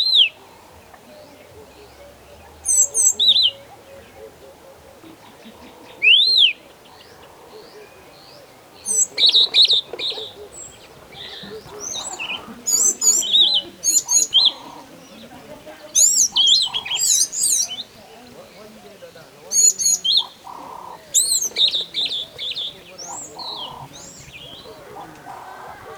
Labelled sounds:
Northern Black Flycatcher (Melaenornis edolioides)